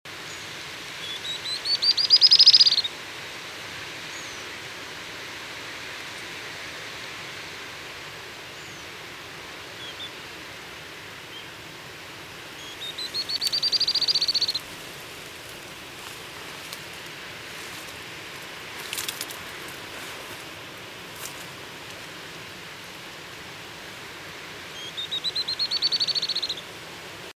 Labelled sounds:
Itatiaia Spinetail (Asthenes moreirae)
- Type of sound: song
- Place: Itatiaia National Park. Agulhas Negras road, Brazil
- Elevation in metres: 2370
- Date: 2008-11-14 09:08
- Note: Above Hotel Alsene. Low montane scrub